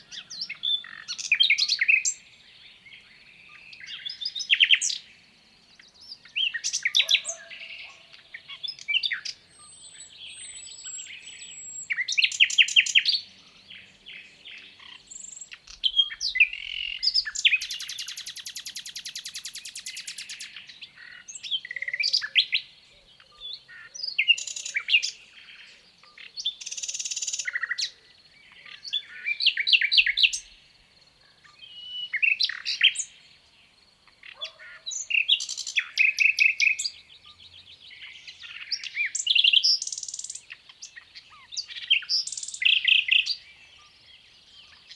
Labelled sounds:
Common Nightingale (Luscinia megarhynchos)
- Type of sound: song